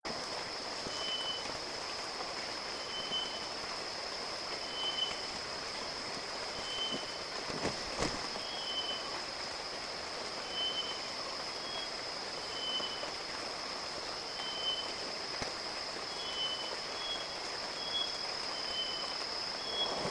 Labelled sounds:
Black-faced Rufous Warbler (Bathmocercus rufus)
- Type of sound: call
- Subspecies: vulpinus
- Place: Bwindi NP, Uganda
- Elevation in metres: 2100
- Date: 2018-05-22 15:30